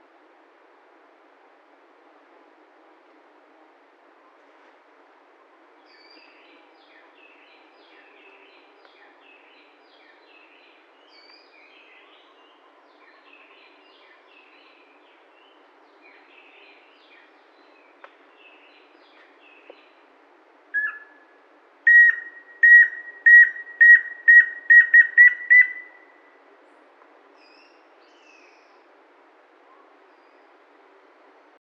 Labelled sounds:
Chestnut-naped Antpitta (Grallaria nuchalis)
- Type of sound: song